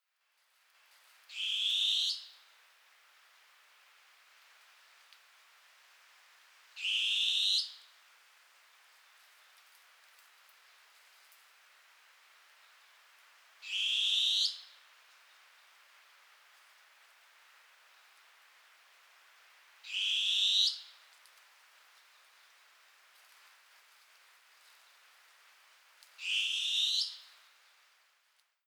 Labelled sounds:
Pacific Long-tailed Cuckoo (Urodynamis taitensis)
- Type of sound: song
- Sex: male
- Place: Westland District, West Coast, New Zealand
- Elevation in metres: 950
- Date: 2018-10-23 11:00